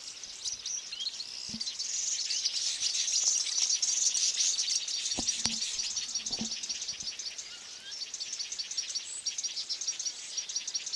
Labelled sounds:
Southern Red Bishop (Euplectes orix)